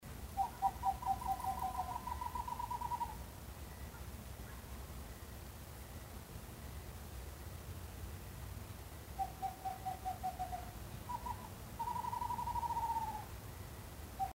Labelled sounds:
Western Screech Owl (Megascops kennicottii)
- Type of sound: duet
- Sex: female, male
- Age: adult
- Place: Willamette Valley (near Portland), Multnomah County, Oregon, United States
- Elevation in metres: 120
- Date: 2020-09-17 19:30
- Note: Great Horned Owls and Barred Owls heard in the vicinity (<1km^2) at the same time